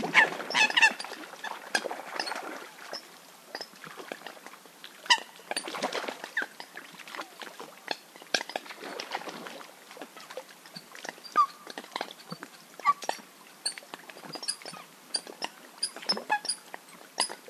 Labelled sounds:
Eurasian Coot (Fulica atra)
- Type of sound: call